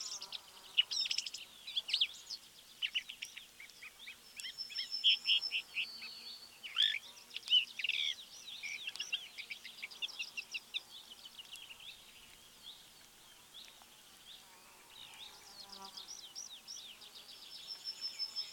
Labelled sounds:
Red-backed Shrike (Lanius collurio)